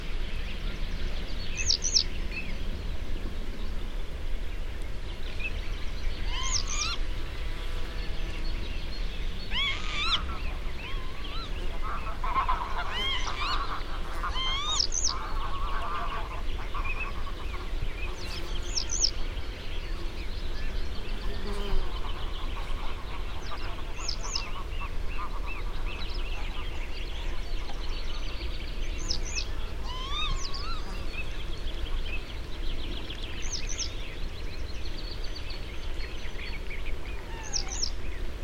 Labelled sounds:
Western Yellow Wagtail (Motacilla flava)
- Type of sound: song
- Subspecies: feldegg
- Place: Herrangen, Ukno, Västervik, Kalmar län, Sweden
- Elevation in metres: 10
- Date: 2018-05-24 09:00